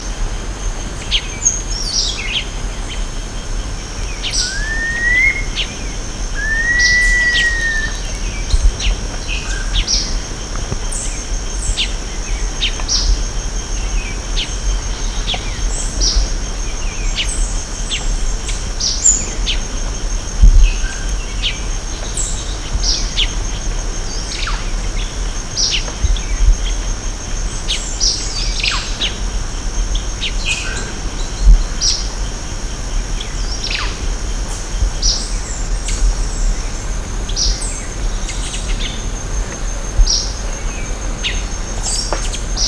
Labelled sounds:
Barred Puffbird (Nystalus radiatus)
- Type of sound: call
- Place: Bilsa Research Station, Ecuador
- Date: 2002-10-09 13:50
- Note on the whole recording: Perch height 20 m. Distance to mike: 30 m. Recording (but not sound of interest) edited. Noise filtered.series of two calls in response to whistled imitation of call. Habitat: Evergreen foothill forest. Ref: EC05B115